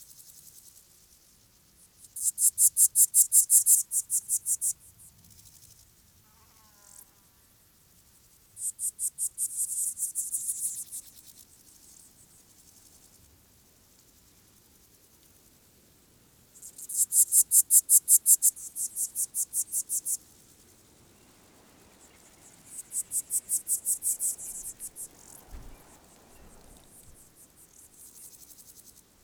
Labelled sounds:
Mieg's Saddle Bush-cricket (Neocallicrania miegii)
- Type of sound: calling song